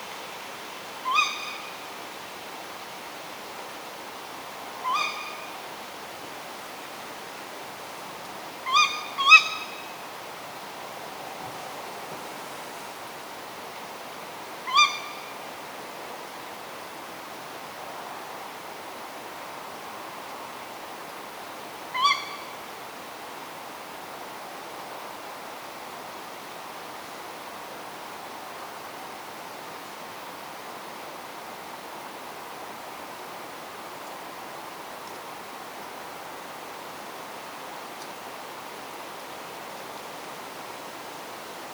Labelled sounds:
Tawny Owl (Strix aluco)
- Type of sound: call